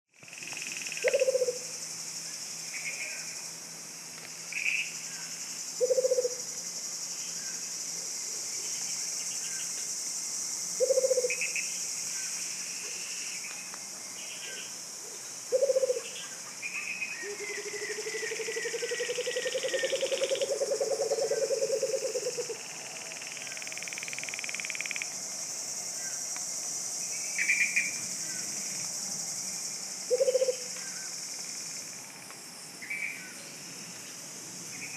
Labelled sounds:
Rufous-capped Motmot (Baryphthengus ruficapillus)
- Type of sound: song
- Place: RPPN Fazenda Renópolis, Santo Antônio do Pinhal, São Paulo, Brazil
- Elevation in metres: 1400
- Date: 2016-12-10 19:30